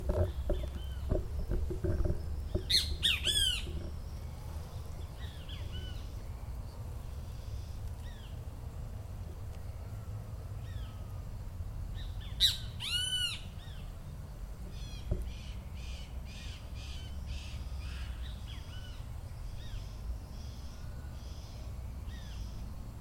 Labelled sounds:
Great Kiskadee (Pitangus sulphuratus)
- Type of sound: song
- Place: Villavicencio, Meta, Colombia
- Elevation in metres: 750
- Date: 2016-10-09 15:30
- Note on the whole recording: Two individuals at forest edge. Recording distance